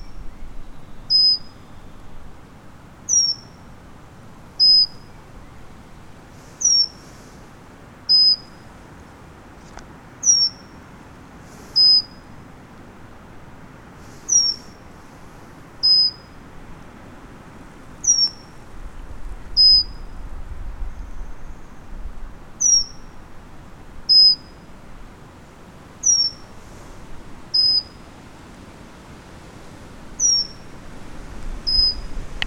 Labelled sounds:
Pygmy Cupwing (Pnoepyga pusilla)
- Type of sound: song